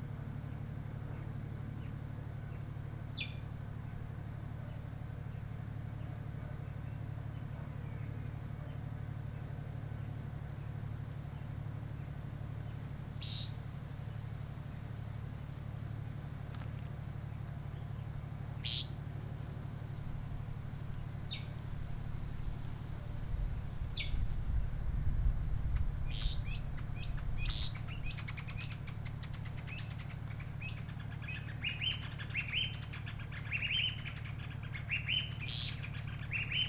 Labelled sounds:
Paperbark Flycatcher (Myiagra nana)